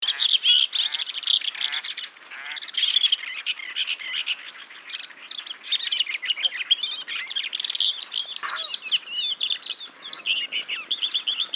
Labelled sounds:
Paddyfield Warbler (Acrocephalus agricola)
- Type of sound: song
- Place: Elsen Tasarkhai wetland, Tariat, Arkhangai, Mongolia
- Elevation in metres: 2100
- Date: 2017-06-02 06:56